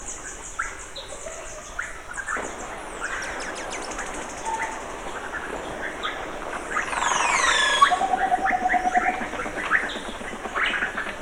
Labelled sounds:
Crested Oropendola (Psarocolius decumanus)
- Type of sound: call, song
- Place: Casa Maria, Carabobo, Venezuela
- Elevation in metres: 700
- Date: 1996-11-24 07:00
- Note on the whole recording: ID certainty 100%. (Archiv. tape 47 side B track 12 seq. A)